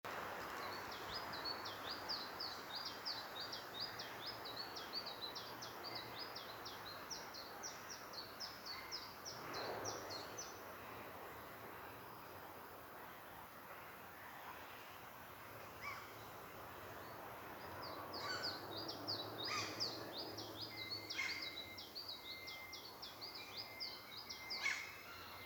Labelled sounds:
Common Chiffchaff (Phylloscopus collybita)
- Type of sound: song
- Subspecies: tristis
- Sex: male
- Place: Gamla kyrkogården, Malmö, Malmö Municipality, Skåne län, Sweden
- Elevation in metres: 5
- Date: 2020-06-10 13:00
- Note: Possible tristis, but the song also includes collybita-style elements. Low frequencies (below 500Hz) were reduced because of noise from traffic. The same individual as XC567256, XC567004, XC567005, XC567006